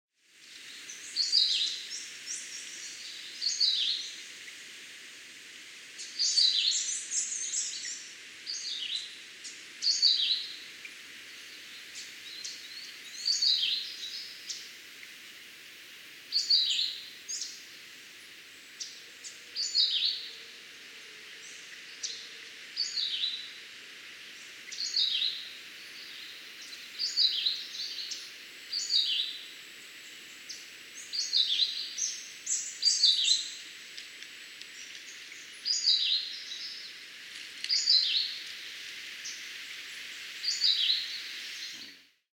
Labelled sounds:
Golden-fronted Greenlet (Pachysylvia aurantiifrons)
- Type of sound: song
- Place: Fort Sherman - San Lorenzo road, Panama
- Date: 2015-03-06 09:00
- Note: ID certainty 70%. Or Lesser Greenlet?